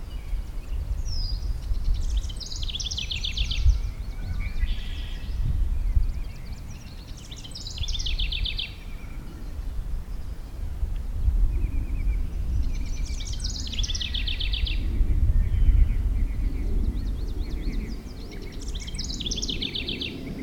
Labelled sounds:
House Wren (Troglodytes aedon)
- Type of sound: song